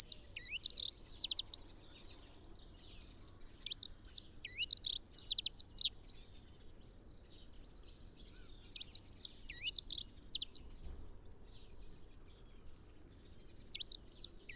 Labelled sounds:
Dunnock (Prunella modularis)
- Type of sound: song
- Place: Ryedale District (near Helperthorpe), North Yorkshire, England, United Kingdom
- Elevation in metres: 80
- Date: 2018-03-03 05:40